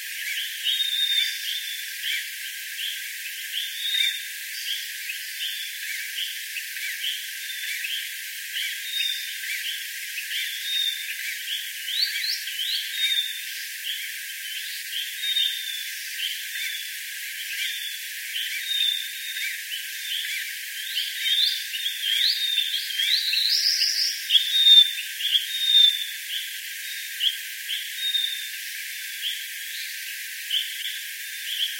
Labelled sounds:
Short-billed Minivet (Pericrocotus brevirostris)
- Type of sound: call